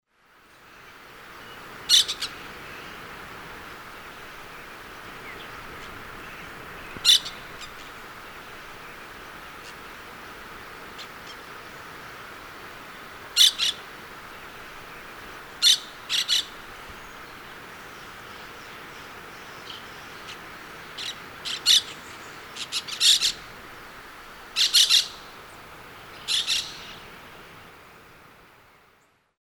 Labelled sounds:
Grey-cheeked Parakeet (Brotogeris pyrrhoptera)
- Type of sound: flight call
- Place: Loja: 4 km S of El Empalme, Ecuador
- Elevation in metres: 600